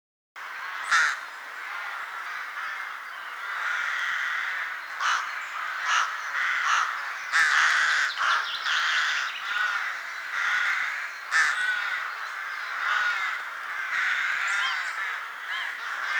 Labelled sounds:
Rook (Corvus frugilegus)
- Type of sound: call, flight call, socilal calls in colonie
- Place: Obermeitingen, Lohwald, Landsberg am Lech, Oberbayern, Bayern, Germany
- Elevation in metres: 550
- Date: 2014-04-12 11:26